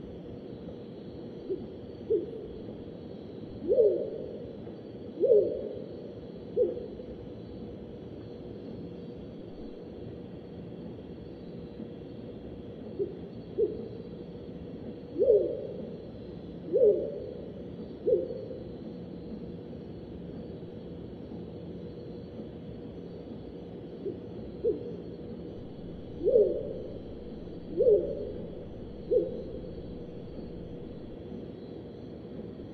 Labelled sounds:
Mottled Owl (Strix virgata)
- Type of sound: song
- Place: El Centinela, Los Altos de Cerro Azul, Panama
- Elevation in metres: 800
- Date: 2013-11-02 01:00
- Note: Intervals shortened, filtering low & hi freq